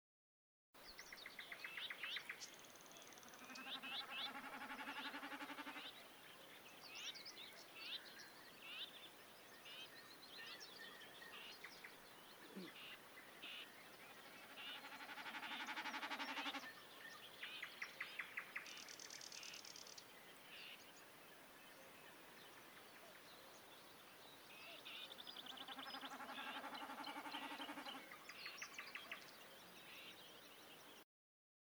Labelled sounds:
Common Snipe (Gallinago gallinago)
- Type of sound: flight call
- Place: Barwik, Biebrza NP, Gmina Trzcianne (near Budy), moniecki, podlaskie, Poland
- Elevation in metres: 100
- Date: 2021-05-17 19:00